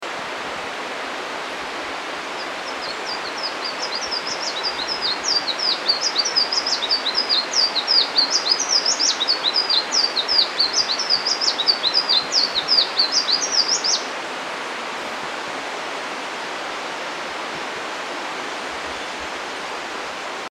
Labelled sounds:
Collared Whitestart (Myioborus torquatus)
- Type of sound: song
- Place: Copey District, Dota, San José, Costa Rica
- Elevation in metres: 2600
- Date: 2019-07-25 08:00